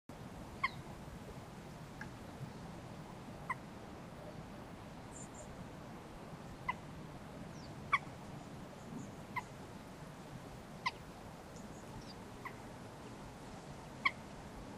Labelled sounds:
Common Moorhen (Gallinula chloropus)
- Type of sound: call
- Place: Dahme-Spreewald (near Heidesee), Brandenburg, Germany
- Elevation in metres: 40
- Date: 2015-10-07 09:08